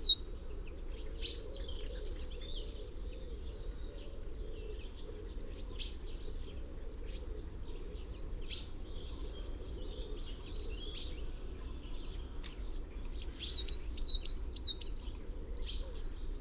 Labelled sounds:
Coal Tit (Periparus ater)